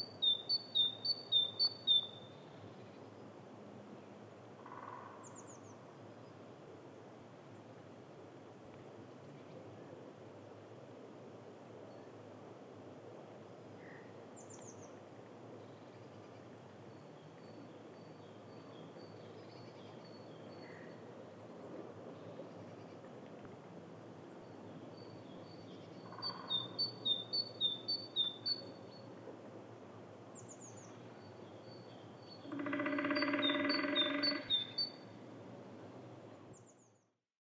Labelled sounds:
White-backed Woodpecker (Dendrocopos leucotos)